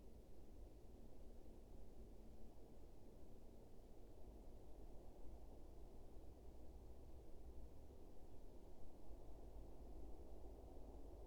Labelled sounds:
Great Grey Owl (Strix nebulosa)
- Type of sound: song